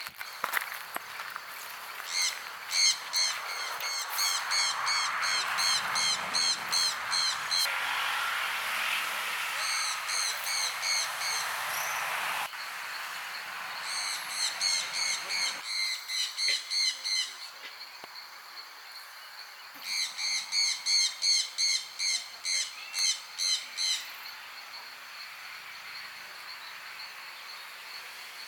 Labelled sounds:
Jandaya Parakeet (Aratinga jandaya)
- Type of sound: call
- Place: Reserva Biológica de Saltinho, Tamandaré, Pernambuco, Brazil
- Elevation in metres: 70
- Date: 2022-03-14 14:00